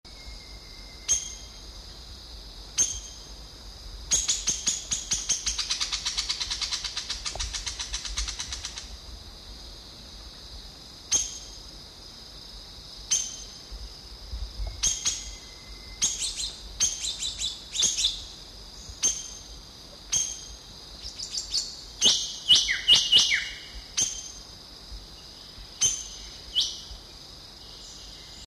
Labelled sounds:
Drongo Fantail (Chaetorhynchus papuensis)
- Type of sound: call
- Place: Trail from Wamara to Mokwam, Arfak Mts, Indonesia
- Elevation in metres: 1000
- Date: 2002-06-21